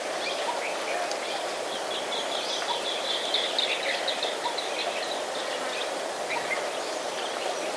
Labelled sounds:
Asian Green Bee-eater (Merops orientalis)
- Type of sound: call
- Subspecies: orientalis
- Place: Sinhagad valley, Pune, Maharashtra, India
- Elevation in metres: 750
- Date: 2011-01-28 08:45